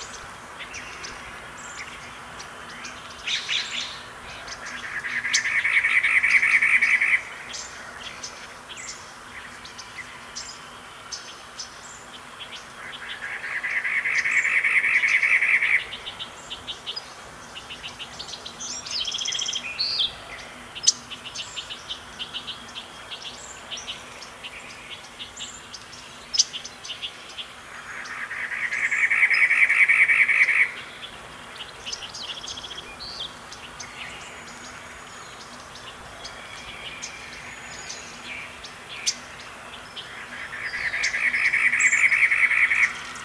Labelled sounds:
Cactus Wren (Campylorhynchus brunneicapillus)
- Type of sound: song